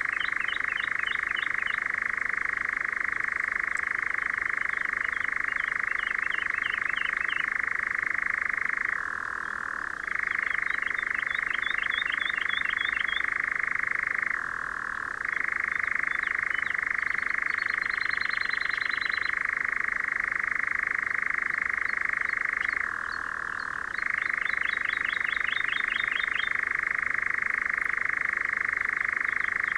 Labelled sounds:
European Nightjar (Caprimulgus europaeus)
- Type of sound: song